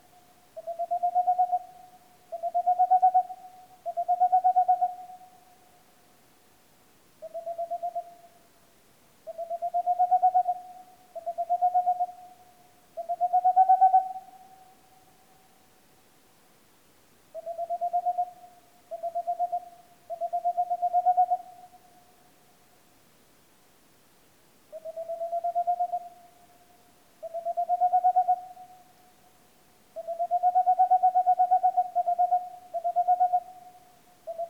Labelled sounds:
Boreal Owl (Aegolius funereus)
- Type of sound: song